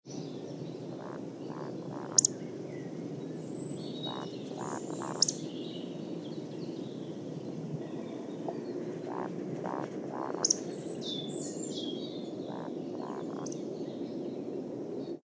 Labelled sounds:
Eurasian Woodcock (Scolopax rusticola)
- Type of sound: song
- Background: Merel)
- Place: Waharday, Luxembourg, Belgium
- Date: 2007-05-12 21:25